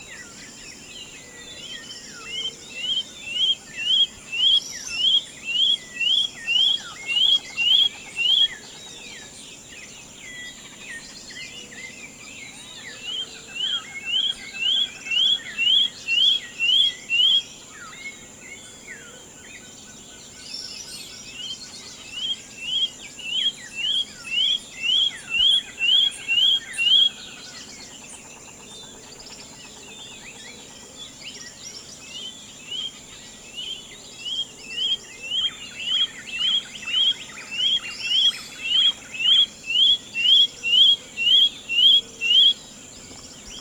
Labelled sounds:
Scrub Greenlet (Hylophilus flavipes)
- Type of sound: song
- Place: Panama Corregimiento de Cristóbal (near Gamboa), Colon, Colon, Panama
- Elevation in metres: 30
- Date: 2013-04-05 06:00